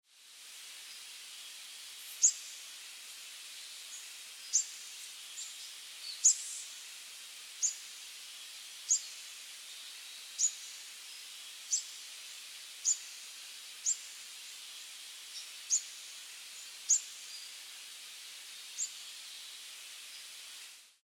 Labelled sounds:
Regal Sunbird (Cinnyris regius)
- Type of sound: call
- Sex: male
- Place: Mgahinga National Park, Kisoro, Uganda
- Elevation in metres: 2400
- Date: 2015-02-24 07:30
- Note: Calling from a low perch. Habitat: secondary growth forest